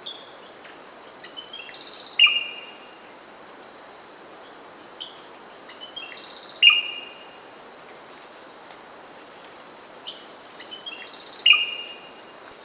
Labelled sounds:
Hair-crested Drongo (Dicrurus hottentottus)
- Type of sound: song